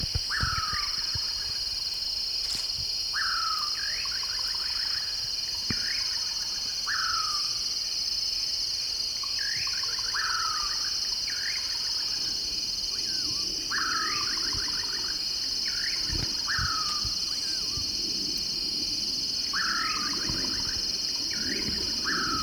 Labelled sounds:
Ocellated Poorwill (Nyctiphrynus ocellatus)
- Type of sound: song
- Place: Agronomia UFGO - Rio Meia Ponte/Córrego Samambaia., Brazil
- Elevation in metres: 800
- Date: 2016-09-29 07:30
- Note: Ave vocalizando entre mata seca próxima á áreas inundáveis do rio Meia Ponte - Fazenda Baixa Verde, Agronomia UFGO